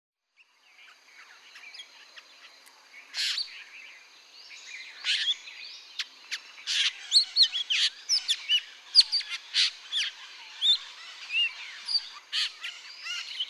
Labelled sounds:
Black Drongo (Dicrurus macrocercus)
- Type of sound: song
- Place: Nameri Eco Camp, Assam, India
- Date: 2018-04-07 05:30